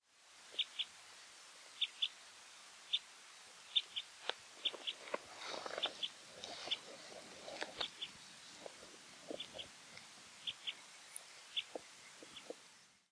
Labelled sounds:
Cassia Crossbill (Loxia sinesciuris)
- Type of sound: call, flight call
- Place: Pettit Campground, South Hills, Sawtooth National Forest, Twin Falls County, Idaho, United States
- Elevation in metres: 2100
- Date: 2014-11-16 14:33
- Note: Type 9, Loxia (curvirostra) sinesciurus. eBird checklist